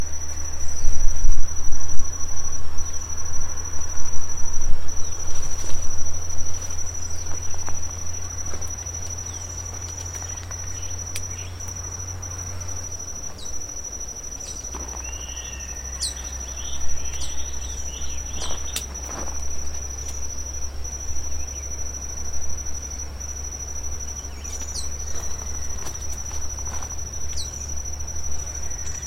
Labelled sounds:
Ruby-topaz Hummingbird (Chrysolampis mosquitus)
- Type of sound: song
- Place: Paragominas, PA, Brazil, Bacia 423
- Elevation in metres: 423
- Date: 2010-11-02 07:29